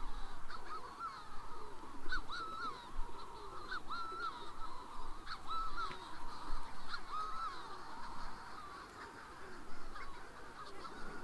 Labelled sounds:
Manx Shearwater (Puffinus puffinus)